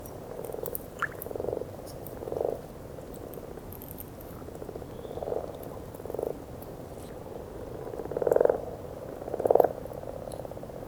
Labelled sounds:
Common Frog (Rana temporaria)
- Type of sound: advertisement call
- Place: Arrondissement de Douai (near Rieulay), Nord, Hauts-de-France, France
- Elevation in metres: 20
- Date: 2008-03-22 23:50